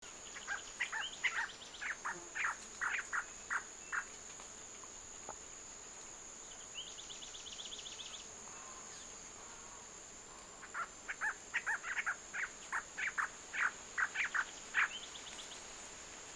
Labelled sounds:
Jet Antbird (Cercomacra nigricans)
- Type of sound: song
- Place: Laguna del Sonso [Colombia], Colombia
- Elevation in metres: 1000
- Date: 2010-02-01 14:00
- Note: seem to be male and female calling in duet